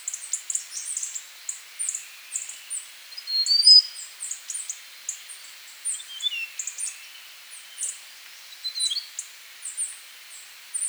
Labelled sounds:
Mountain Tailorbird (Phyllergates cucullatus)
- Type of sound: song